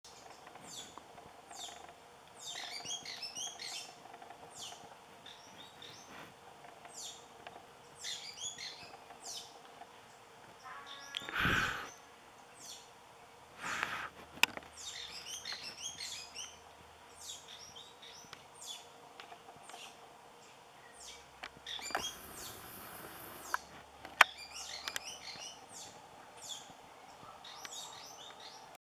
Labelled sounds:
Crested Ant Tanager (Habia cristata)
- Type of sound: call
- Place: Libano, Tolima, Colombia
- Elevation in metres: 1600
- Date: 2014-08-03 14:30